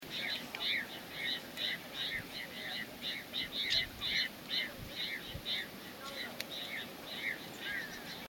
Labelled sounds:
Plain Laughingthrush (Pterorhinus davidi)
- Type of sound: call
- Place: Baiwangshan, Haidian, Beijing, China
- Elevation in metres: 150
- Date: 2022-03-19 11:00